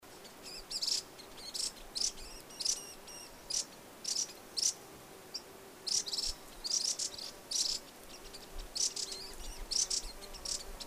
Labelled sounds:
Golden Parrotbill (Suthora verreauxi)
- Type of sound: call
- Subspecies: morrisoniana
- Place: Alishan Township, Chiayi County, Taiwan Province, Taiwan
- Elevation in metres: 2800
- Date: 2015-07-01 11:32
- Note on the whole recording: A group of 4-5 individuals within 1 meter